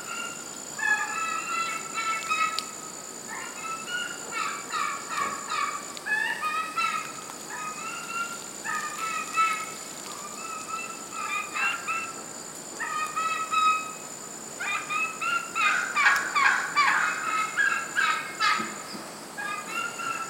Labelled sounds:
Wild Turkey (Meleagris gallopavo)
- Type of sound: alarm call